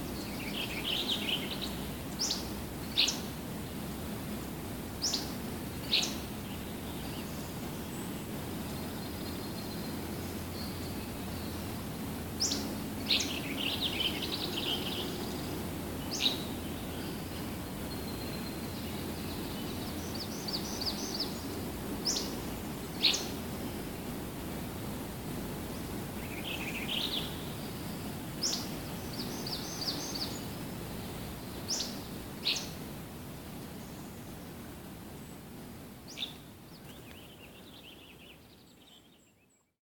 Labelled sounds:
Purple Finch (Haemorhous purpureus)
- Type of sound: song